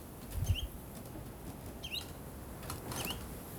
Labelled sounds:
Spotted Redshank (Tringa erythropus)
- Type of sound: alarm call, flight call
- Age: adult
- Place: Catcott Complex Nature Reserve (near Burtle), Somerset, England, United Kingdom
- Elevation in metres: 0
- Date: 2024-04-15 14:00
- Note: Flight calls given when bird flushed by staff working on reserve; sound of hide creaking in wind in background!